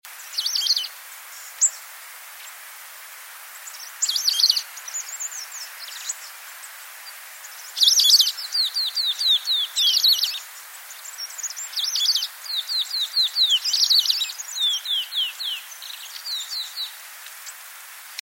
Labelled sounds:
White-throated Canary (Crithagra albogularis)
- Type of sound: song
- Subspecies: albogularis
- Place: Koeberg Nature Reserve, South Africa
- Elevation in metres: 20
- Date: 2010-05-30 8:31